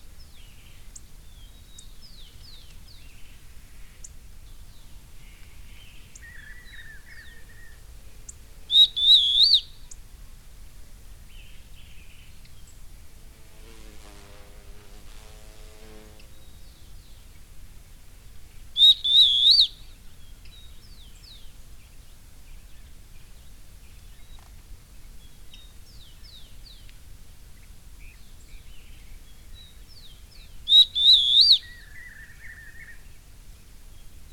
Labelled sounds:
Stripe-backed Antbird (Myrmorchilus strigilatus)
- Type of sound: song